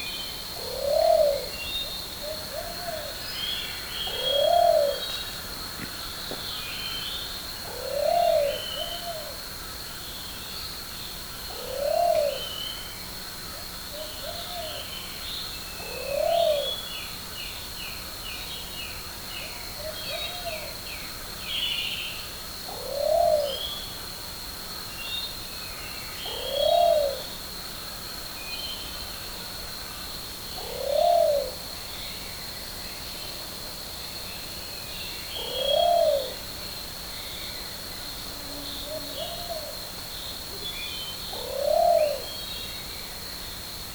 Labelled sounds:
Plumbeous Pigeon (Patagioenas plumbea)
- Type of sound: song
- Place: Parque Regional Barbas-Bremen, Filandia, Quindio. Sector Barbas, Colombia
- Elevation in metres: 1800
- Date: 2009-06-19 07:15